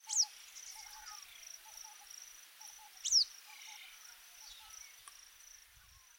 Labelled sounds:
Western Yellow Wagtail (Motacilla flava)
- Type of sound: flight call
- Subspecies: flavissima
- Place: Réserve naturelle communautaire de Palmarin, Fatick, Senegal
- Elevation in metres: 5
- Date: 2016-01-29 18:30